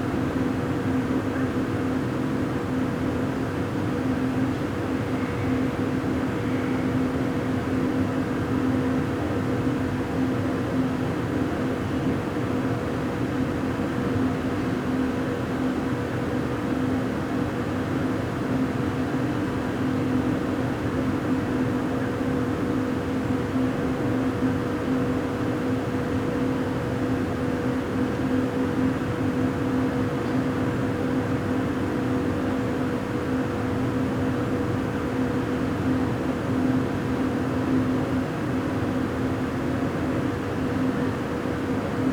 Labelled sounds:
Black-crowned Night Heron (Nycticorax nycticorax)
- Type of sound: nocturnal flight call